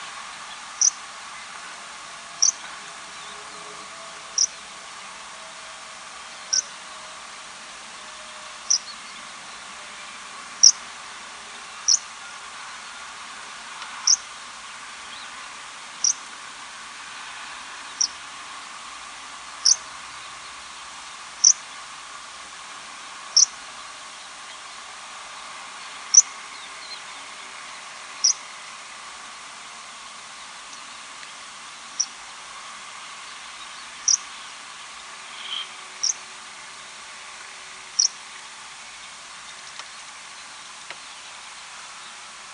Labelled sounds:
Corn Bunting (Emberiza calandra)
- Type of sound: call
- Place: Al Mamzar scrubland, United Arab Emirates
- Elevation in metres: 0
- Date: 2018-11-13 07:30
- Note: High pass filter & noise reduction applied before amplification in Audacity